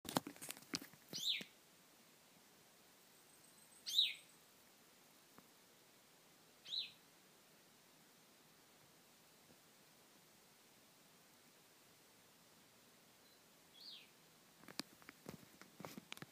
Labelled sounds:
Bicknell's Thrush (Catharus bicknelli)
- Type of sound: call
- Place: Franconia, Grafton, New Hampshire, United States
- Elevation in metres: 1200
- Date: 2013-07-12 10:40
- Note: This recording was acquired simply by using an iPhone mic. Absolutely NO audio play-back or other harrassment was involved. Birds were first detected via their loud "wh-EER!" calls as heard in this recording. They were then found by hiking a ways down from the summit, where they were interacting naturally, calling emphatically. Interactions were seen between several individuals that may have been members of different family groups. Antagonistic behavior was observed several times: chasing, supplanting, wings sometimes clapping together in physical fluttering battles. Photographs were also acquired during these observations, taken with a point-and-shoot camera through binoculars